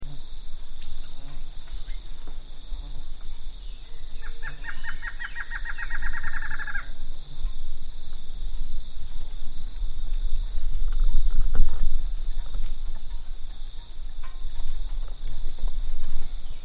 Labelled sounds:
Lined Antshrike (Thamnophilus tenuepunctatus)
- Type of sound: song
- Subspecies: berlepschi
- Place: El Chorro 5 km S of Zumba, Zamora-Chinchipe, Ecuador
- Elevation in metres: 1050
- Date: 2009-06-25 15:50